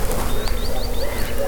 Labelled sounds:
Green Sandpiper (Tringa ochropus)
- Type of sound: call
- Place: Gmina Dąbrówka (near Kuligów), powiat wołomiński, Mazowieckie, Poland
- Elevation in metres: 80
- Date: 2022-03-20 06:00